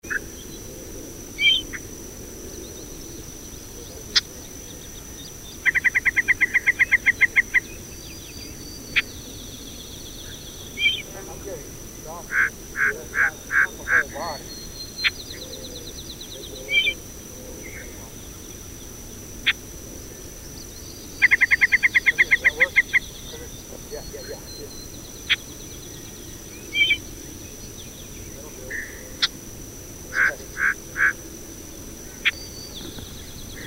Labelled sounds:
Yellow-breasted Chat (Icteria virens)
- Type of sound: song
- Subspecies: virens
- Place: Smith Bend, Yuchi Wildlife Management Area, Tennessee, United States
- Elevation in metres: 200
- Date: 2011-06-05
- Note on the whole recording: People in the background